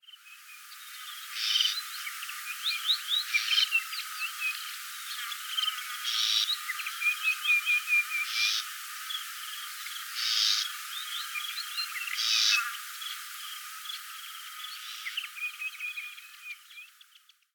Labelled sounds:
Common Whitethroat (Curruca communis)
- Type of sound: alarm call
- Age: adult
- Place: City of Matlosana (near Klerksdorp), Southern DC, North West, South Africa
- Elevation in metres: 1300
- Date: 2021-01-17 16:30